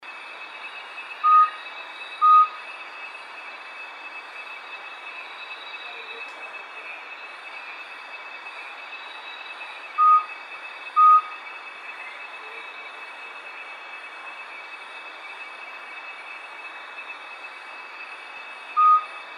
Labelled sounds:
Mountain Scops Owl (Otus spilocephalus)
- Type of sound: song
- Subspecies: luciae
- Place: Mount Kinabalu, Sabah, Borneo, Malaysia
- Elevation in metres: 3600
- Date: 2008-07-03